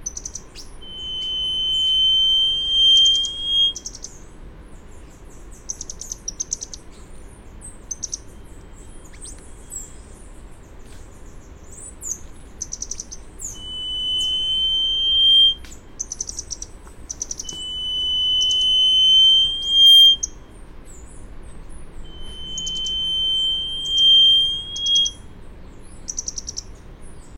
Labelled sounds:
Black-and-gold Cotinga (Lipaugus ater)
- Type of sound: song